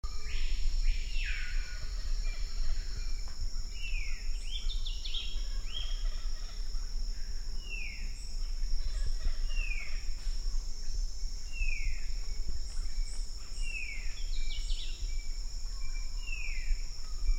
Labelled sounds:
Sclater's Antwren (Myrmotherula sclateri)
- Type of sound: song
- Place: Novo Progresso, state of Pará., Brazil
- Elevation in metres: 240
- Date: 2010-11-28 08:00